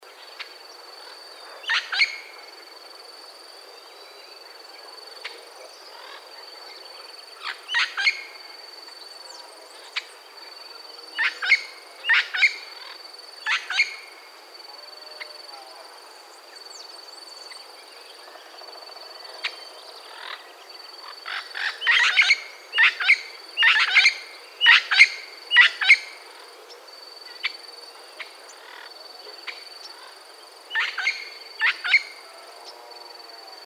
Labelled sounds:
Orange-winged Amazon (Amazona amazonica)
- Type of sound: call
- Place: Pousada Rio Azul, PA, Brazil
- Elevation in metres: 220
- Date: 2007-08-02 06:35